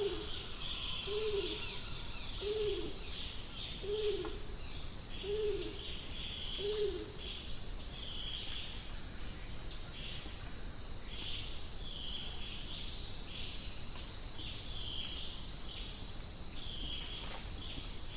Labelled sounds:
Bornean Ground Cuckoo (Carpococcyx radiceus)